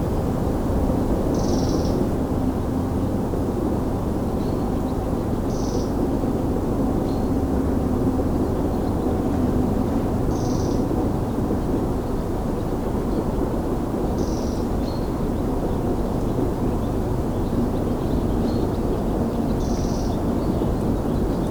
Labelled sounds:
Red-breasted Flycatcher (Ficedula parva)
- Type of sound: call